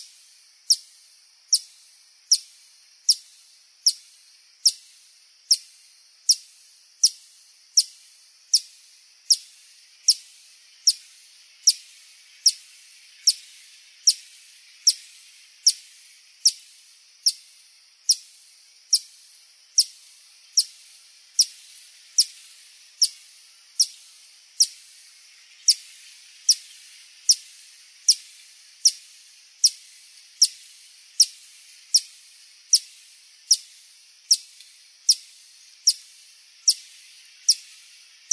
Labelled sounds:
Rivoli's Hummingbird (Eugenes fulgens)